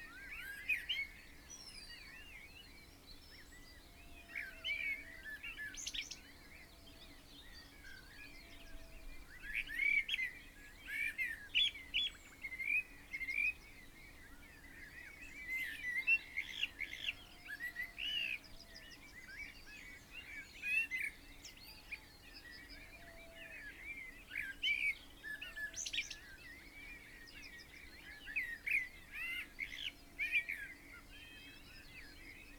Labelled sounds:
Common Blackbird (Turdus merula)